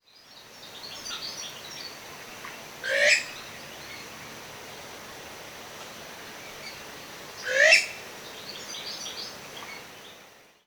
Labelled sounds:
Western Swamphen (Porphyrio porphyrio)
- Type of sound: call
- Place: Marjal dels Moros (Sagunt), Valencia, Comunidad Valenciana, Spain
- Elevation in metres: 0
- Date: 2020-06-18 10:23
- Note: Grabado desde la orilla de una laguna, con márgenes de carrizo y arbolado de ribera